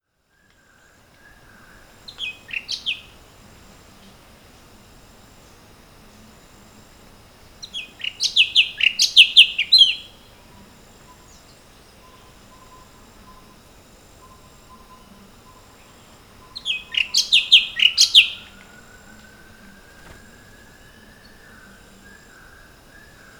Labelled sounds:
Orange-bellied Leafbird (Chloropsis hardwickii)
- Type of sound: call, song
- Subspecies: malayana
- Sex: male
- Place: Telecom loop. Fraser's Hill (Bukit Fraser), Pahang, Malaysia
- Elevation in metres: 1300
- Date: 2017-01-20 09:54
- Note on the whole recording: unaffected by recordist presence 5m away... makes a spectacular exit directly overhead